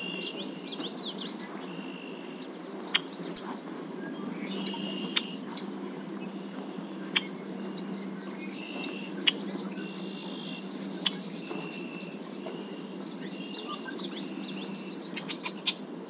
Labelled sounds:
Red-winged Blackbird (Agelaius phoeniceus)